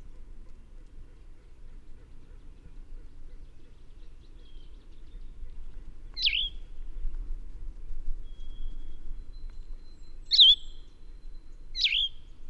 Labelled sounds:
Cassin's Vireo (Vireo cassinii)
- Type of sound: song